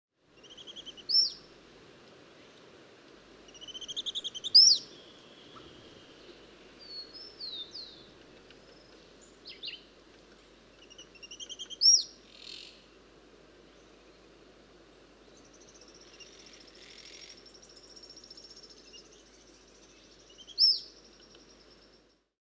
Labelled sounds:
Southern Scrub Flycatcher (Sublegatus modestus)
- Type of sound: song
- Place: Taco Pozo, Chaco, Argentina
- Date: 2013-10-22 10:00